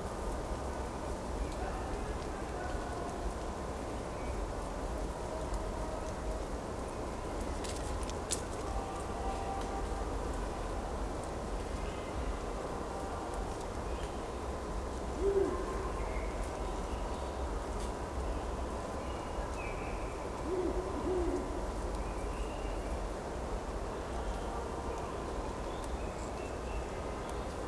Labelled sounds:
Ural Owl (Strix uralensis)